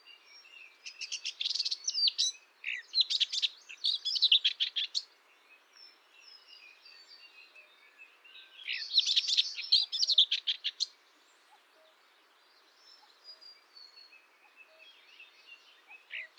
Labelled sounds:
Blunt-winged Warbler (Acrocephalus concinens)
- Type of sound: song